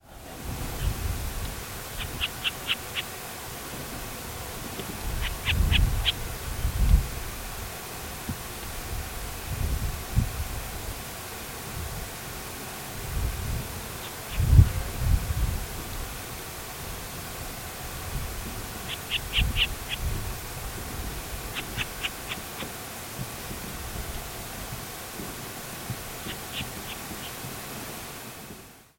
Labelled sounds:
Short-eared Owl (Asio flammeus)
- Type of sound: call, flight call
- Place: Ponta da Erva, Vila Franca de Xira, Vila Franca de Xira, Lisboa, Portugal
- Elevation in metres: 0
- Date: 2016-10-15 19:30
- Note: 3 birds leaving the roost, interacting in flight at dusk